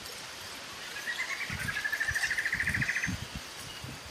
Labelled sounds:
Pectoral Antwren (Herpsilochmus pectoralis)
- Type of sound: song
- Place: Caxias, Maranhão, Brazil
- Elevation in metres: 100
- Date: 2011-10-08 10:30
- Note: Guia Thiago Rodrigues